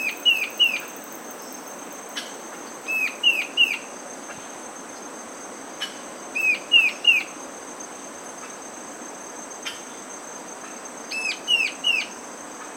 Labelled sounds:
Peruvian Warbling Antbird (Hypocnemis peruviana)
- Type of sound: call